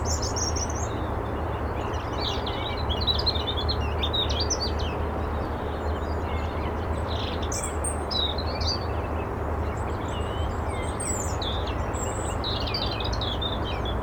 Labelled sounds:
European Robin (Erithacus rubecula)
- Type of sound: song